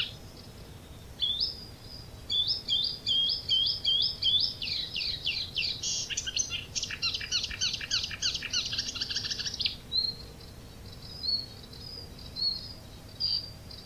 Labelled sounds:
Marsh Warbler (Acrocephalus palustris)
- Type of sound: song